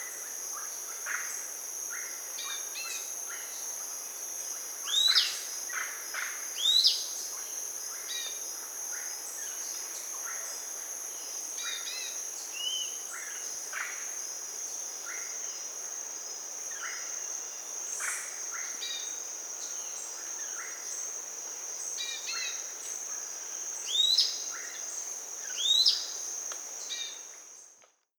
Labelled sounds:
Zimmer's Flatbill (Tolmomyias assimilis)
- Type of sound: call